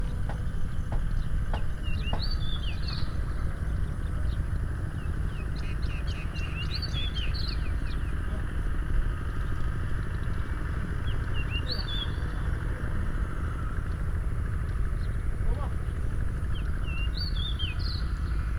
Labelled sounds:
Pied Bush Chat (Saxicola caprata)
- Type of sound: song
- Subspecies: burmanicus
- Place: Phnom Krom rice fields, Cambodia
- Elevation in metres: 10
- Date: 2012-01-21 09:35